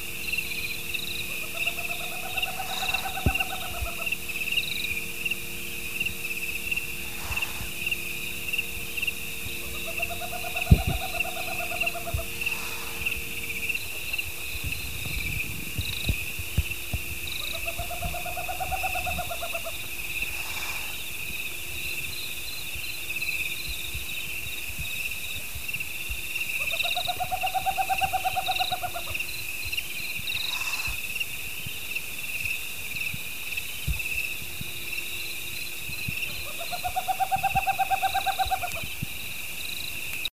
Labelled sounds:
Koepcke's Screech Owl (Megascops koepckeae)
- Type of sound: song